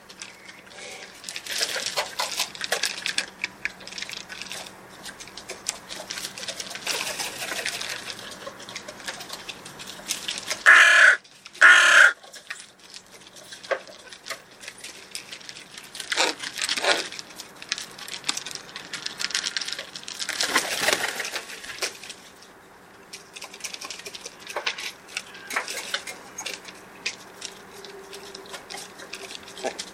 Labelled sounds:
Hooded Crow (Corvus cornix)